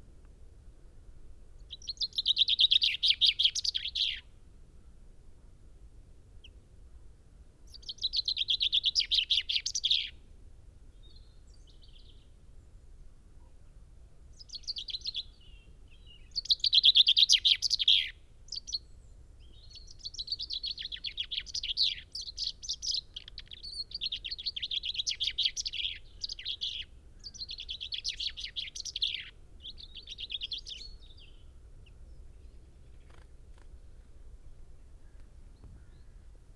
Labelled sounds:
Common Chaffinch (Fringilla coelebs)
- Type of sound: song